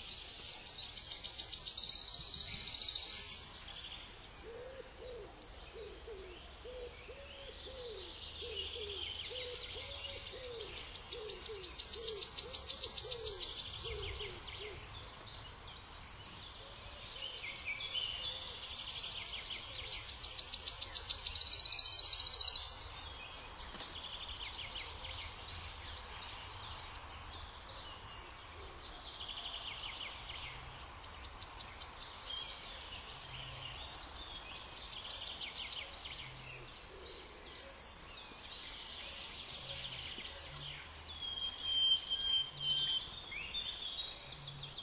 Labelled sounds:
Wood Warbler (Phylloscopus sibilatrix)
- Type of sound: song